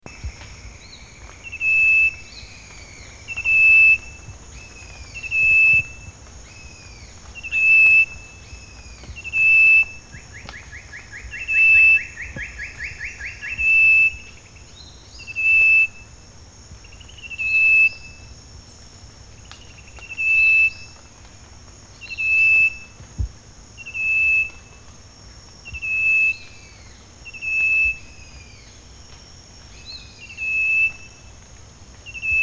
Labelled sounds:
Striped Wren-Babbler (Kenopia striata)
- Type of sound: call, song
- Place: Borneo Rainforest Lodge, Danum Valley, Sabah, Borneo, Malaysia
- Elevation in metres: 150
- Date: 1996-12-24 08:30